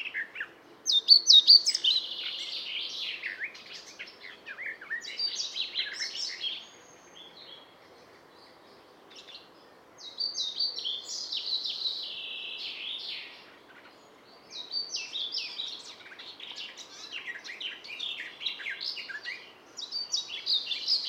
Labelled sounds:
European Pied Flycatcher (Ficedula hypoleuca)
- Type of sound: song